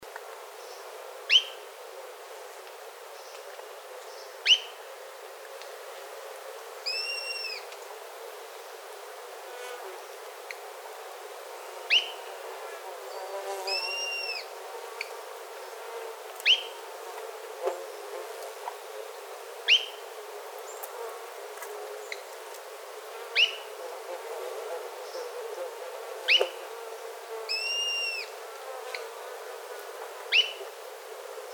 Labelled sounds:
Stripe-necked Tody-Tyrant (Hemitriccus striaticollis)
- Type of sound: call
- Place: Brazil Serra dos Caiabis, Alta Floresta - MT, Brazil
- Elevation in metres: 290
- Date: 2006-07-29 09:45